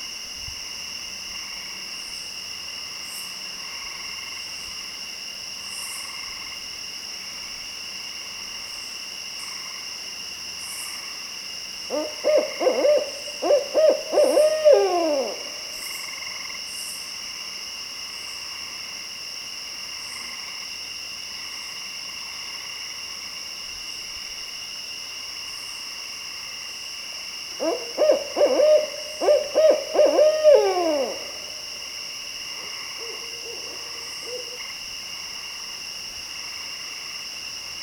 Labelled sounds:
Barred Owl (Strix varia)
- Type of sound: call